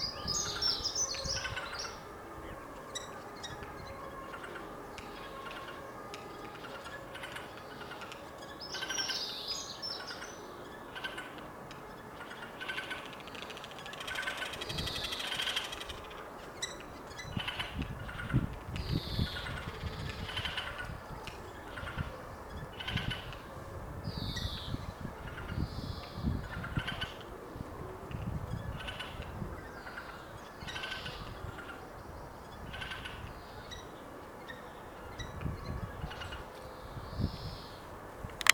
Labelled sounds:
Eurasian Jay (Garrulus glandarius)
- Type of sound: song